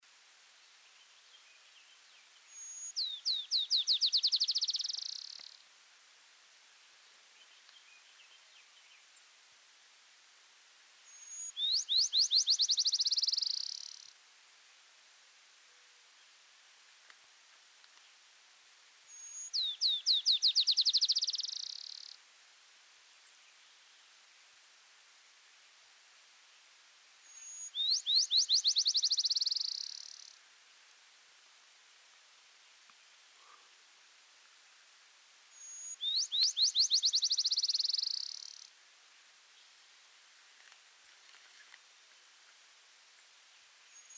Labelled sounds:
Black-chinned Sparrow (Spizella atrogularis)
- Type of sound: song
- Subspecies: cana
- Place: Rose Mine Valley, San Bernardino Mountains, San Bernardino, California, United States
- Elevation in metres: 2000
- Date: 2001-05-22 05:55
- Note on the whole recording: 1st recording of this individual on this date